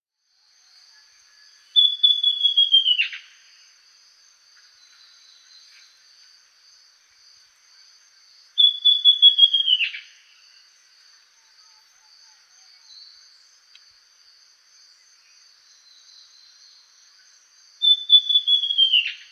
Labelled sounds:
Southern Chestnut-tailed Antbird (Sciaphylax hemimelaena)
- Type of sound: song
- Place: Manu Amazonia Lodge, Cuzco, Peru
- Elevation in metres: 200
- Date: 2009-07-21 07:00
- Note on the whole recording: ID certainty 100%. (Archiv. tape 542 side A track 34 seq. A)